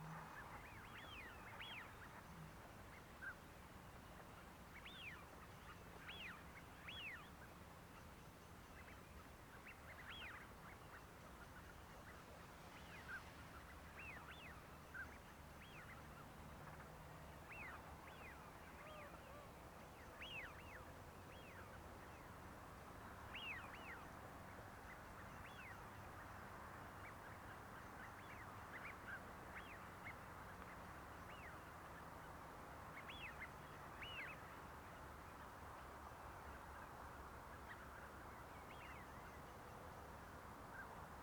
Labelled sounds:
Eurasian Wigeon (Mareca penelope)
- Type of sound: call